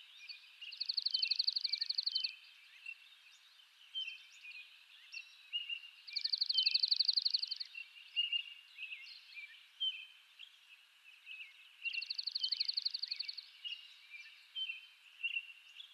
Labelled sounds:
Dark-eyed Junco (Junco hyemalis)
- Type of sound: song